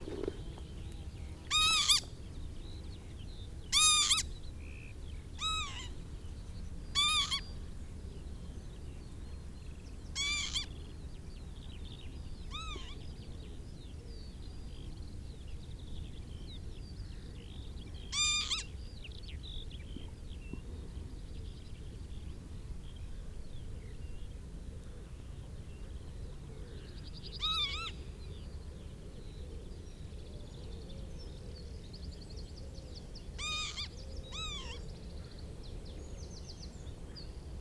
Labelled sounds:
Northern Lapwing (Vanellus vanellus)
- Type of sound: call, flight call
- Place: Ryedale District (near West Heslerton), North Yorkshire, England, United Kingdom
- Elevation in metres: 150
- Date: 2016-06-24 06:59